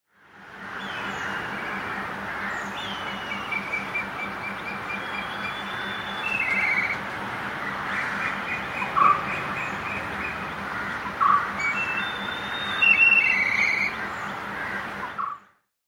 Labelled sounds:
Black Kite (Milvus migrans)
- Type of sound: call
- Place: University of Kerala (near Thiruvananthapuram), Thiruvananthapuram, Kerala, India
- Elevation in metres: 40
- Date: 2016-02-27 08:00